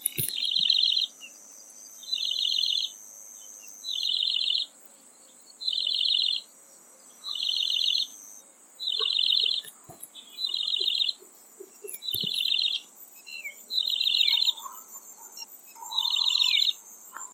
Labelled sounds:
Yellow-bellied Prinia (Prinia flaviventris)
- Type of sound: call
- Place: Chikrand, Hooghly, West Bengal, India
- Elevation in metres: 0
- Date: 2020-03-24 15:30